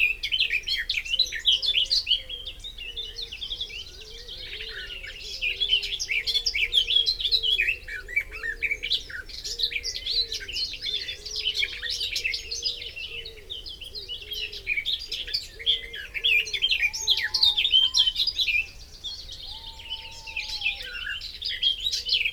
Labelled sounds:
Garden Warbler (Sylvia borin)
- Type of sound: song